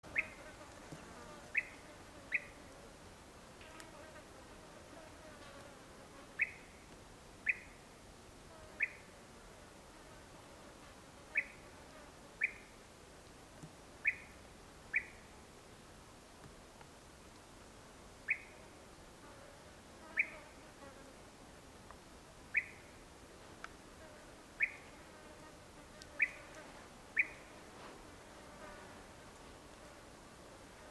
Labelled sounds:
European Bee-eater (Merops apiaster)
- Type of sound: flight call
- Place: Malye Shikhirdany, Batyrevskiy rayon, Chuvash Republic, Russian Federation
- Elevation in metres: 90
- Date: 2016-07-30 10:30